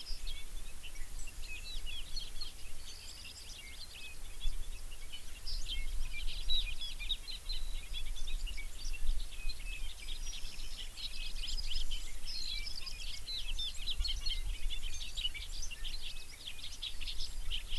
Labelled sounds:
Bobolink (Dolichonyx oryzivorus)
- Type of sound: song